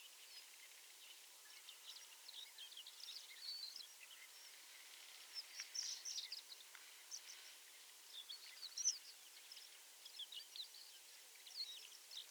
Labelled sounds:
Horned Lark (Eremophila alpestris)